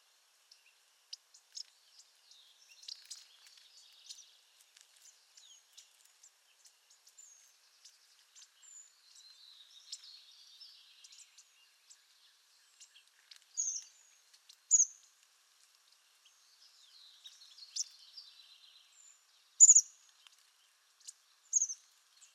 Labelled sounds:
American Bushtit (Psaltriparus minimus)
- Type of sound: call